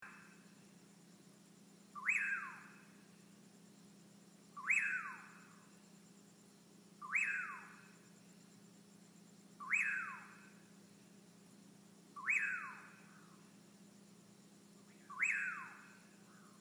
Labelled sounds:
Pauraque (Nyctidromus albicollis)
- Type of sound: call, song
- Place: Guatemala, Guatemala
- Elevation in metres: 1500
- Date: 2011-03-26 03:36
- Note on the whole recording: The bird sings only very late at night or very early in the morning, I saw it up in a house but always at night but maybe is brown, it is medium in size. Hope can help me identifying it